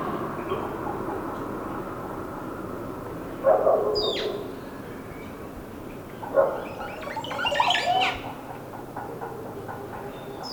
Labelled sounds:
Montezuma Oropendola (Psarocolius montezuma)
- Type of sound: song